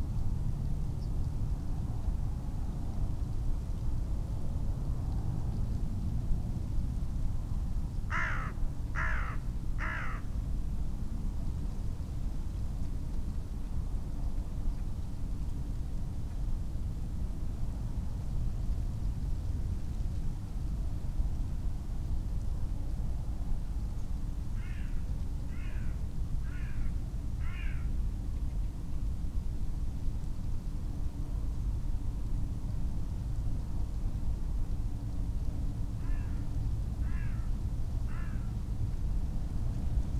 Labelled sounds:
Carrion Crow (Corvus corone)